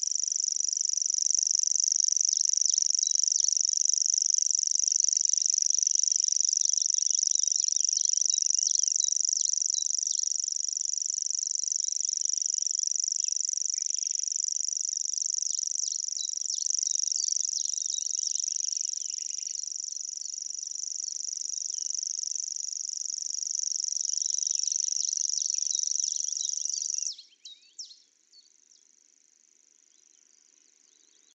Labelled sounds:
Common Grasshopper Warbler (Locustella naevia)
- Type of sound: song